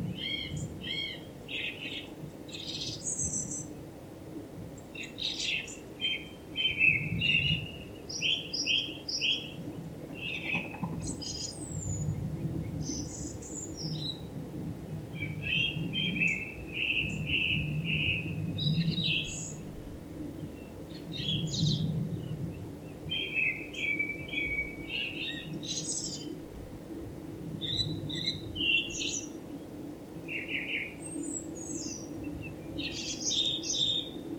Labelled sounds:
Song Thrush (Turdus philomelos)
- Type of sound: song